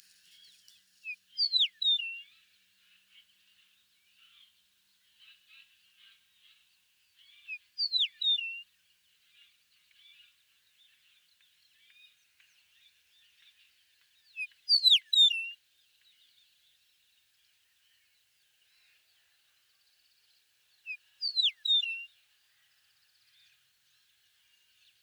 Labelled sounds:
Eastern Meadowlark (Sturnella magna)
- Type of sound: call, song
- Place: San agustin Etla, Pequeña colina, Mexico
- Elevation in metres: 1700
- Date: 2021-03-15 07:30